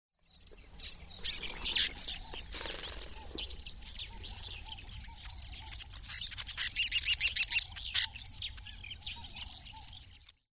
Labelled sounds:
Fox's Weaver (Ploceus spekeoides)